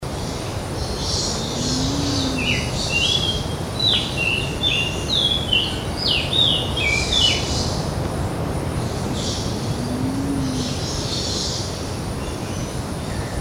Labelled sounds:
Ranongga White-eye (Zosterops splendidus)
- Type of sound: song
- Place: Ranongga, Western Province, Solomon Islands
- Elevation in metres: 10
- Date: 2006-12-13 16:20
- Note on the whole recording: Also Ducula rubricera?. Tape ref. B 17-26